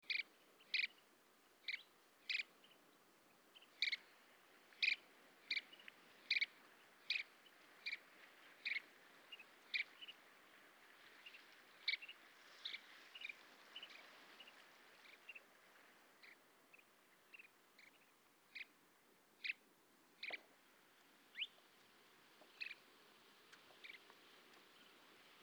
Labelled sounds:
Kentish Plover (Charadrius alexandrinus)
- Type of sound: alarm call, call
- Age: adult
- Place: Farm, Fengxian, Shang Hai Shi, China
- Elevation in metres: 0
- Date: 2020-04-25 15:09